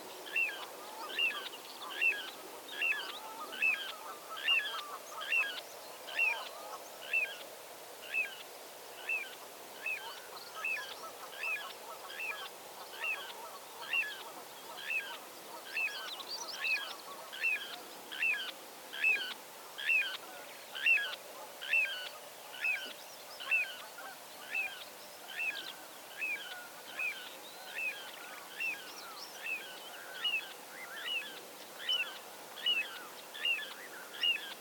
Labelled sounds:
Little Ringed Plover (Charadrius dubius)
- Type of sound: song